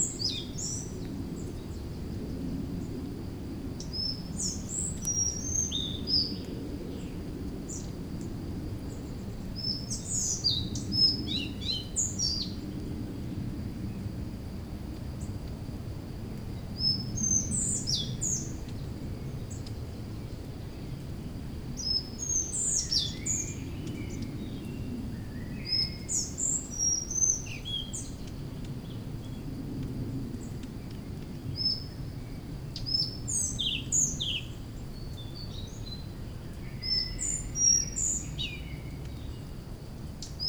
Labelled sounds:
Collared Flycatcher (Ficedula albicollis)